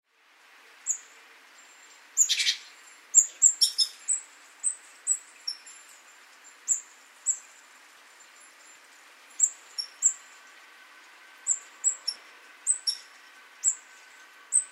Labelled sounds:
Great Tit (Parus major)
- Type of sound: call
- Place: Zuidoost Singelsgracht e.o., Den Haag, ZH, Netherlands
- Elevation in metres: 0
- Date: 2012-12-03 09:00
- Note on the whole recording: Various call types at urban feeding station. Many small flight calls and (antagonistic) calls during interaction between three individuals. Recoding distance 2-4 m. The strange acoustics are caused by the many hard surfaces at the site